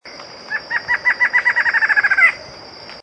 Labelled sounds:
Chestnut-backed Antshrike (Thamnophilus palliatus)
- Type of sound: song
- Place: Pedra Branca State Park Rio de Janeiro, Brazil
- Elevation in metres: 30
- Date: 2007-03-17 07:30